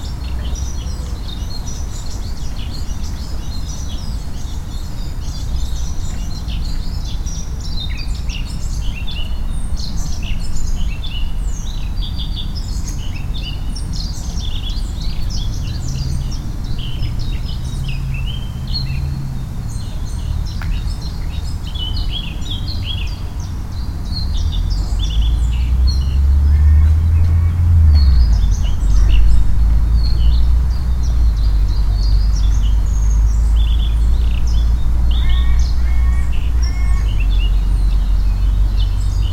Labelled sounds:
Eurasian Blackcap (Sylvia atricapilla)
- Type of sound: song